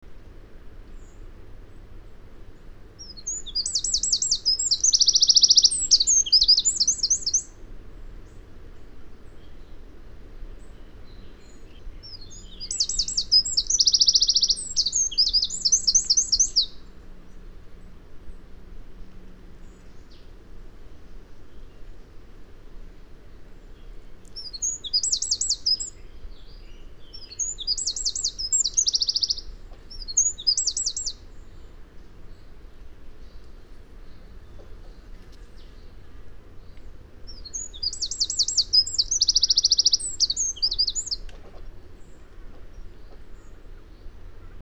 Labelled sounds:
Eurasian Wren (Troglodytes troglodytes)
- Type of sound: song
- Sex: male
- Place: Grimault, Yonne, Burgandy, France
- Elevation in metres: 190
- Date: 2006-04-03